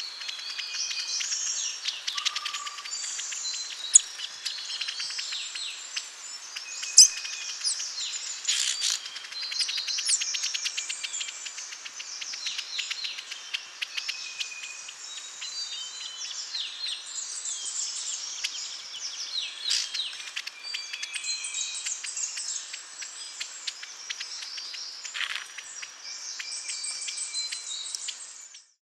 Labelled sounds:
White-tailed Nuthatch (Sitta himalayensis)
- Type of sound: call